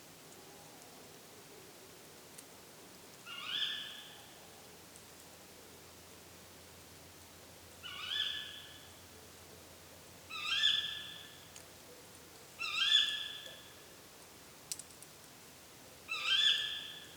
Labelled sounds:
Tawny Owl (Strix aluco)
- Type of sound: call